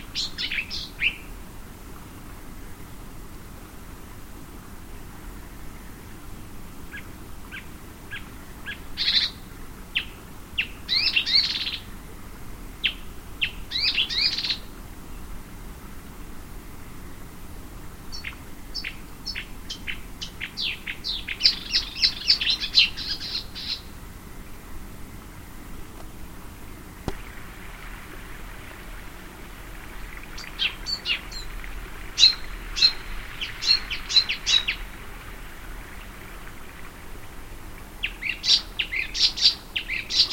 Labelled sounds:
Marsh Warbler (Acrocephalus palustris)
- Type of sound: song